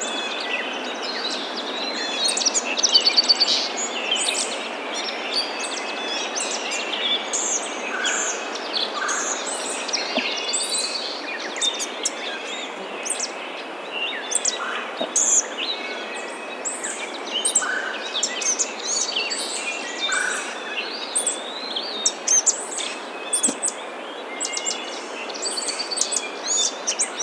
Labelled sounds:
Blue-grey Gnatcatcher (Polioptila caerulea)